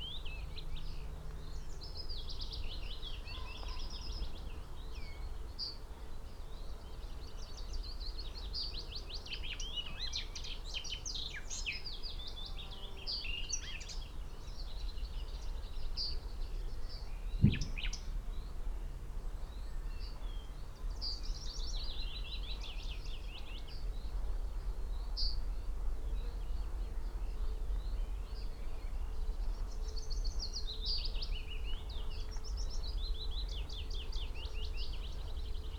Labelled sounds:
Eurasian Blackcap (Sylvia atricapilla)
- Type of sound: song